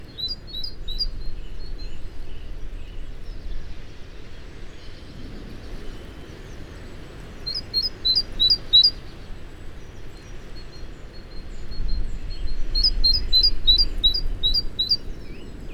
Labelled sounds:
Great Tit (Parus major)
- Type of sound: call
- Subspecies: newtoni
- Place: Ryedale District (near Helperthorpe), North Yorkshire, England, United Kingdom
- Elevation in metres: 80
- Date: 2018-04-17 04:35